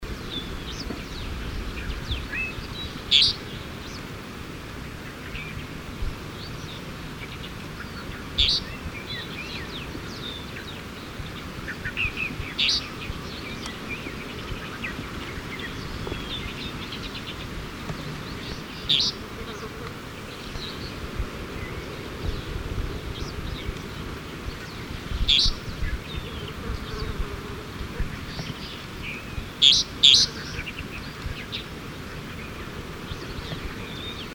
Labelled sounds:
Parrot-billed Seedeater (Sporophila peruviana)
- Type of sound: call
- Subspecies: devronis
- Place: Guayas: Colinas de Engunga, Ecuador
- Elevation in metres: 50
- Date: 1992-07-22